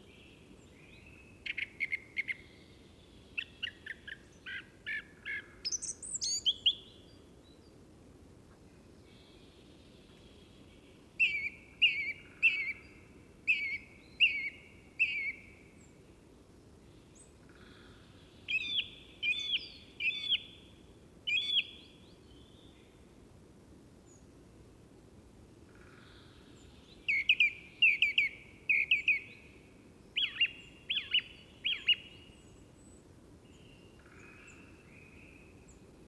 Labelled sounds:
Song Thrush (Turdus philomelos)
- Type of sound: song